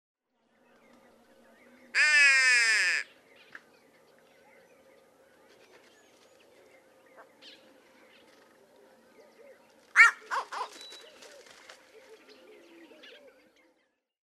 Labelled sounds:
White-bellied Go-away-bird (Crinifer leucogaster)
- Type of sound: call
- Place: Yabello, Ethiopia
- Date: 2015-12-16 8:00